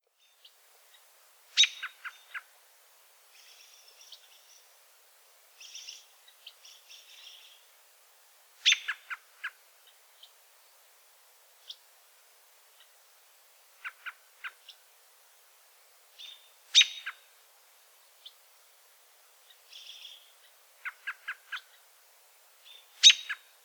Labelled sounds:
American Robin (Turdus migratorius)
- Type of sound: call
- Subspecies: propinquus
- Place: Goshen, Bingham County, Idaho, United States
- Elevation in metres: 1730
- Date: 2010-06-10 20:46